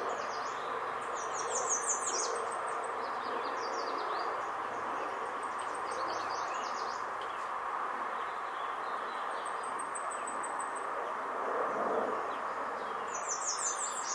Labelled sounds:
American Redstart (Setophaga ruticilla)